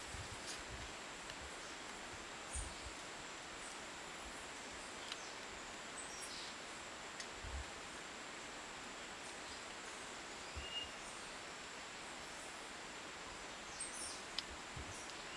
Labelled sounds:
Lita Woodpecker (Piculus litae)
- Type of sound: call